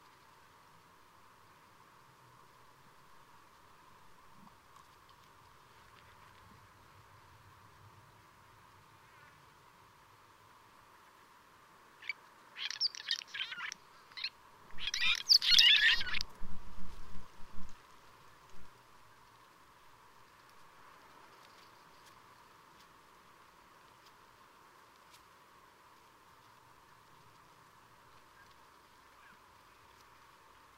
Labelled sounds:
Red-rumped Swallow (Cecropis daurica)
- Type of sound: call